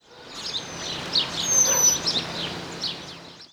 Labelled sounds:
Common Blackbird (Turdus merula)
- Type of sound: alarm call
- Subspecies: azorensis
- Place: Povoação, São Miguel, Açores, Portugal
- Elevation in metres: 200
- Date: 2015-07-02 07:30